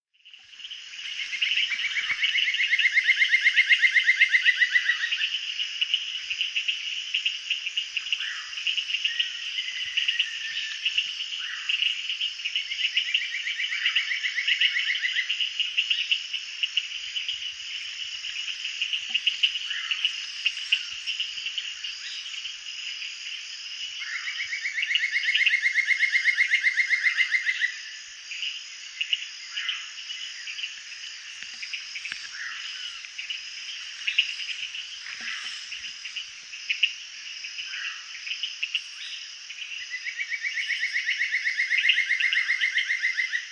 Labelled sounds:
Black-banded Woodcreeper (Dendrocolaptes picumnus)
- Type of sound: song
- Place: Manu Amazonia Lodge, Cuzco, Peru
- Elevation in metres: 200
- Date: 2009-07-22 06:00
- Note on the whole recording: ID certainty 100%. (Archiv. tape 543 side A track 1 seq. A)